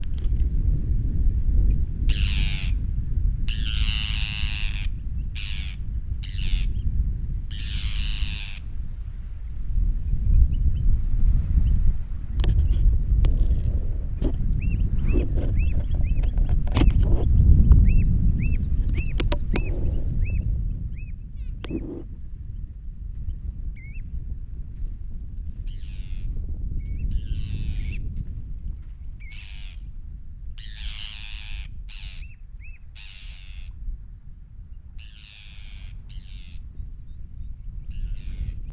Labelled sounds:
Arctic Tern (Sterna paradisaea)
- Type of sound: alarm call
- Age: adult
- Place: Rùm, Highland Council, Scotland, United Kingdom
- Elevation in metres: 0
- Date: 2021-07-01 20:47